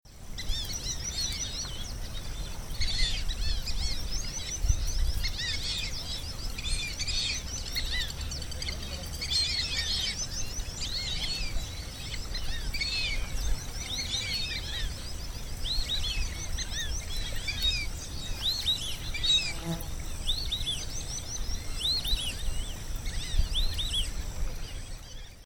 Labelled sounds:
Fulvous Whistling Duck (Dendrocygna bicolor)
- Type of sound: call
- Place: Réserve de la Rusizi, Burundi
- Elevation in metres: 770
- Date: 2011-02-05 08:40